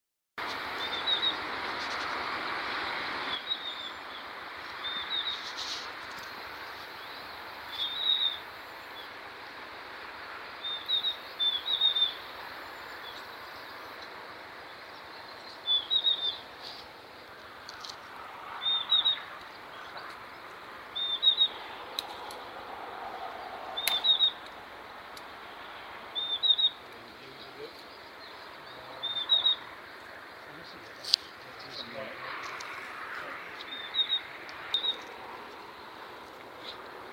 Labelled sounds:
Spectacled Fulvetta (Fulvetta ruficapilla)
- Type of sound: song
- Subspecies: ruficapilla
- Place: Aba Zangzuqiangzuzizhizhou, Sichuan Sheng, China
- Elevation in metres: 1900
- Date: 2016-05-28 15:30
- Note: Closely spaced pair of birds in low scrub responding to playback. Vocalisation type unclear, appeared to be song (but is not like the only other recording described as song on xeno-canto). Vocals of this species appear to be very poorly known